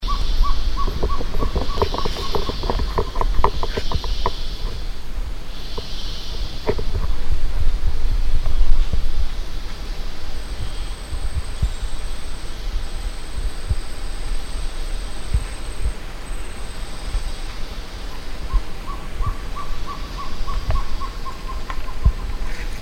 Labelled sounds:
Great Antshrike (Taraba major)
- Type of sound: song
- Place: Bahía Solano, Choco, Colombia
- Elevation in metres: 20
- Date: 2012-11-22 08:30